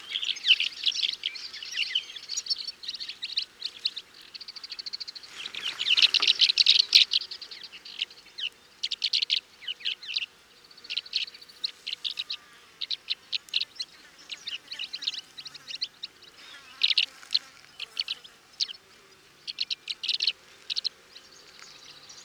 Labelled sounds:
Greater Short-toed Lark (Calandrella brachydactyla)
- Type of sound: flight call
- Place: Arrondissement de Bastia (near Rogliano), Haute-Corse, Corsica, France
- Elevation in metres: 10
- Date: 2023-05-05 09:00